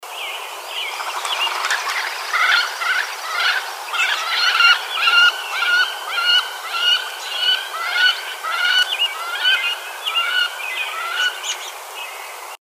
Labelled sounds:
Wood Duck (Aix sponsa)
- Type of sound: alarm call
- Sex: female
- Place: Elsen's Hill, DuPage County, Illinois, United States
- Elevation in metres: 240
- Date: 2016-04-09 19:16
- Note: Female calls (with quieter whistling from males) as they flush